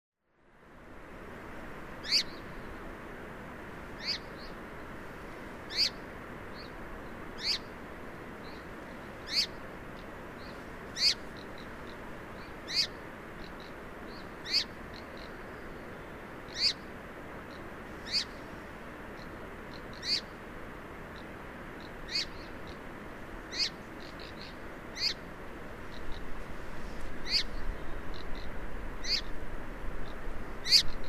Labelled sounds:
Red-mantled Rosefinch (Carpodacus rhodochlamys)
- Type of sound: call
- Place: Issyk Kul, Kyrgyzstan
- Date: 2023-05-21 11:00